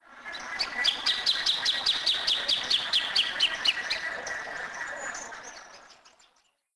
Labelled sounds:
Plain Thornbird (Phacellodomus inornatus)
- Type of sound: song
- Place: Barinas, Barinas, Venezuela
- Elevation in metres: 120
- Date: 2009-11-08 10:30